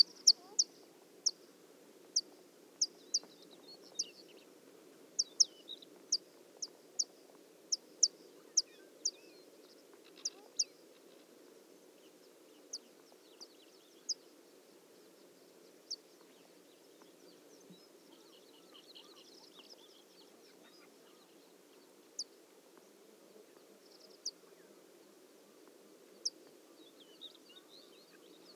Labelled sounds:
Water Pipit (Anthus spinoletta)
- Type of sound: call
- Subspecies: blakistoni
- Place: Bayankhongorijn Khukh Nuur peak, Mongolia
- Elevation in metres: 3100
- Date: 2013-05-31 21:30